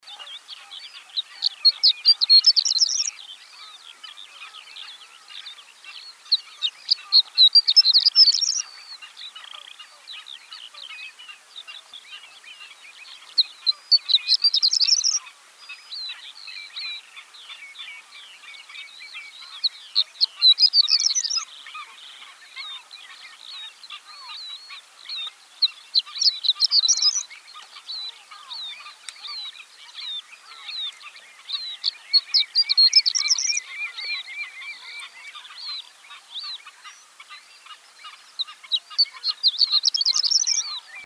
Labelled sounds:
Horned Lark (Eremophila alpestris)
- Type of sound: song
- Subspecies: brandti
- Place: Bayankhongor, Mongolia
- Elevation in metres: 1300
- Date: 2018-06-14 05:59